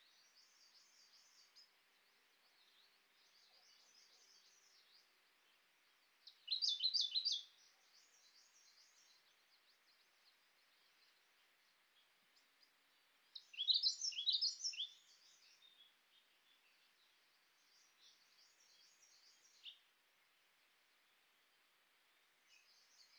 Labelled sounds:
Alström's Warbler (Phylloscopus soror)
- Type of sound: song